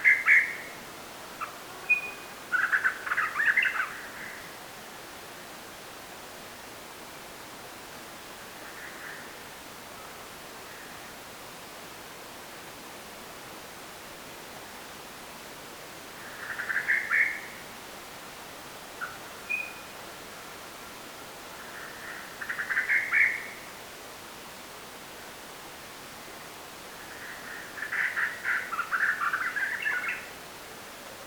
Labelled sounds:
Little Greenbul (Eurillas virens)